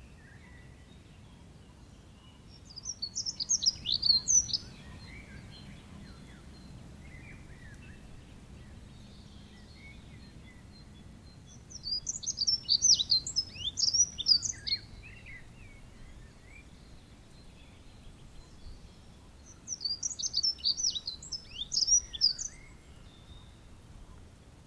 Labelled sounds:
Dunnock (Prunella modularis)
- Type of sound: song